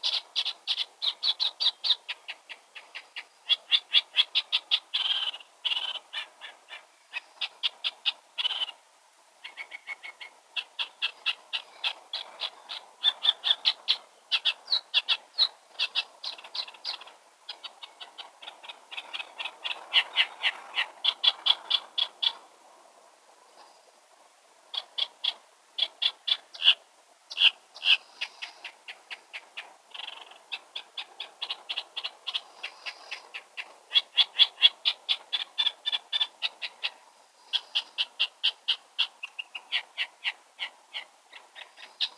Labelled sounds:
Icterine Warbler (Hippolais icterina)
- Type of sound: song
- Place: Port Nolloth, Namakwa, Northern Cape, South Africa
- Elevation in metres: 10
- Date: 2018-12-17 04:30